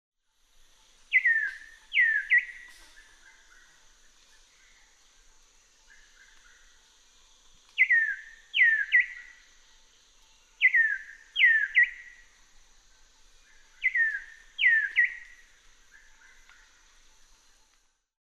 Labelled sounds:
African Emerald Cuckoo (Chrysococcyx cupreus)